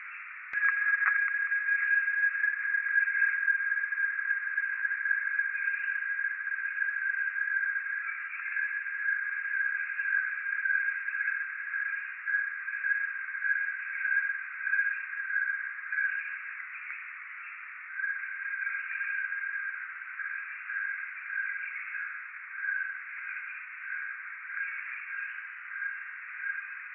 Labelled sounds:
Green-legged Partridge (Tropicoperdix chloropus)
- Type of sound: song
- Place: Tambon Mu Si, Amphoe Pak Chong, Chang Wat Nakhon Ratchasima, Thailand
- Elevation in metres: 800
- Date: 2017-01-20 10:00